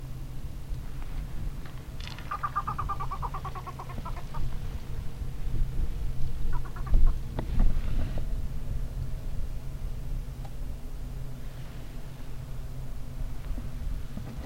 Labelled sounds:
Sharp-tailed Grouse (Tympanuchus phasianellus)
- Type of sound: flight call
- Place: Kevin Rim, Toole County, Montana, United States
- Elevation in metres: 1200
- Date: 2015-04-21 09:15